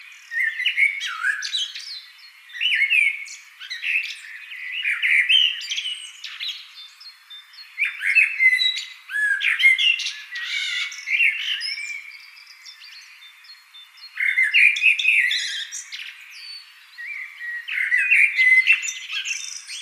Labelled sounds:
Common Blackbird (Turdus merula)
- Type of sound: song
- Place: Bern BE, Switzerland
- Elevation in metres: 550
- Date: 2014-03-19 06:00
- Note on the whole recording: Urban Blackbird